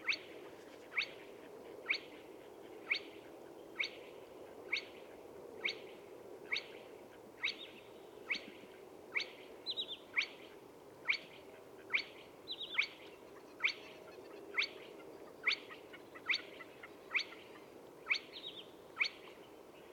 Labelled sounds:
Spotted Crake (Porzana porzana)
- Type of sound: song